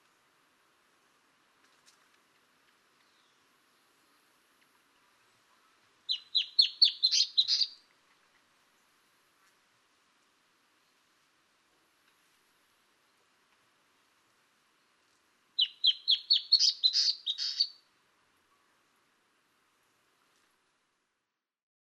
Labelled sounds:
East Andean Antbird (Drymophila caudata)
- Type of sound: song